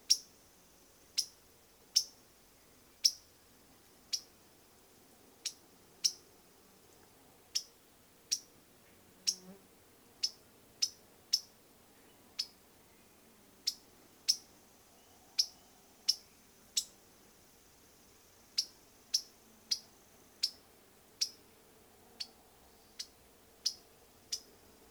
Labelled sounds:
River Warbler (Locustella fluviatilis)
- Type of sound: alarm call